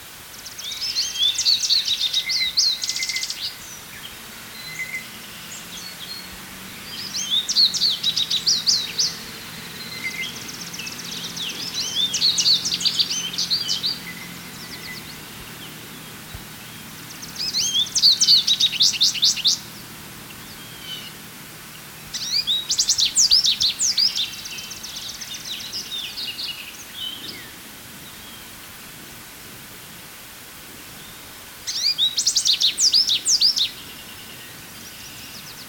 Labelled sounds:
American Goldfinch (Spinus tristis)
- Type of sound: song
- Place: Great SWamp NWR, Morris County, New Jersey, United States
- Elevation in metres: 70
- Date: 2020-05-01 10:30